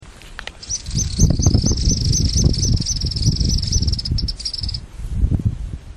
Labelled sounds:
Sooty Tyrannulet (Serpophaga nigricans)
- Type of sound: duet, song
- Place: Banhado do Maçarico, Rio Grande, Rio Grande do Sul, Brazil
- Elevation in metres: 7
- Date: 2012-08-10 13:00